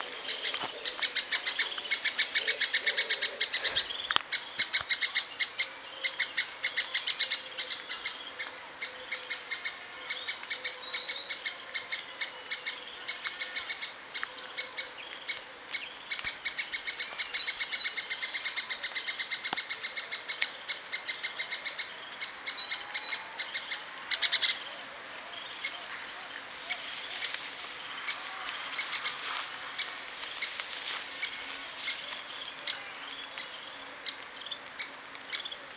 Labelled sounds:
Lesser Spotted Woodpecker (Dryobates minor)
- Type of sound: alarm call
- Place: Montpellier, Hérault, Occitanie, France
- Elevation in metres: 40
- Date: 2023-05-21 07:30